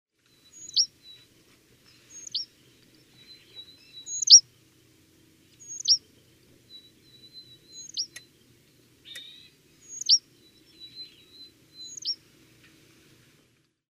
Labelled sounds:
Yellow-breasted Pipit (Anthus chloris)
- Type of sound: display flight
- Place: Dullstroom area, Mpumalanga, South Africa
- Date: 2013-02-15 06:00